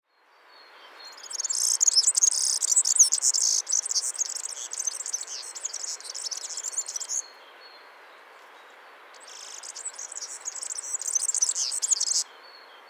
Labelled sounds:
European Serin (Serinus serinus)
- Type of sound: song
- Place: Asco, Haute-Corse, Corse, France
- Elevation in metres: 500
- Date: 2018-04-09 10:35